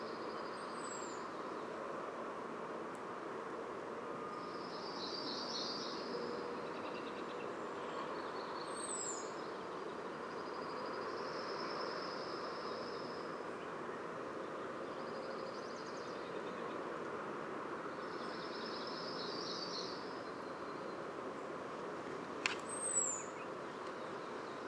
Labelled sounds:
Cedar Waxwing (Bombycilla cedrorum)
- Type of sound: call
- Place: LC Gunn Park, Canada
- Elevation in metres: 600
- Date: 2022-06-30 08:00